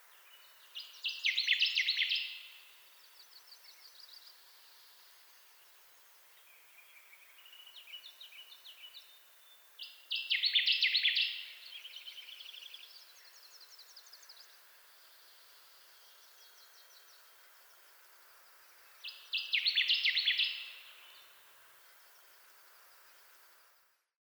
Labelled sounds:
Connecticut Warbler (Oporornis agilis)
- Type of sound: song